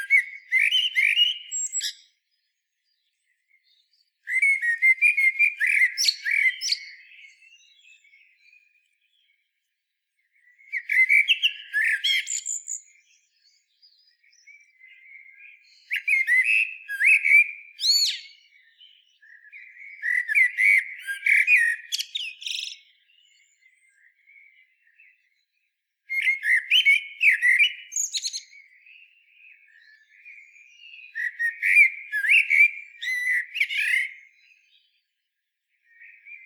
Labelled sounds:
Common Blackbird (Turdus merula)
- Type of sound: song